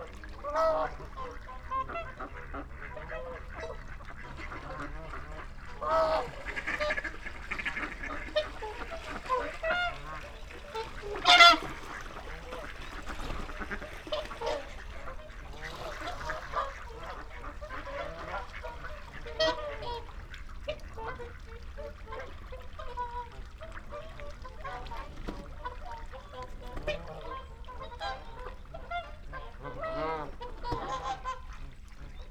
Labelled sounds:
Whooper Swan (Cygnus cygnus)